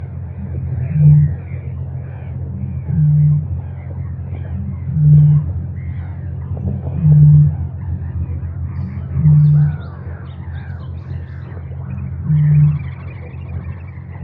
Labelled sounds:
Eurasian Bittern (Botaurus stellaris)
- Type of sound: song
- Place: Vauvert, Gard, Languedoc-Roussillon, France
- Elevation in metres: 0
- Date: 2017-03-28 05:30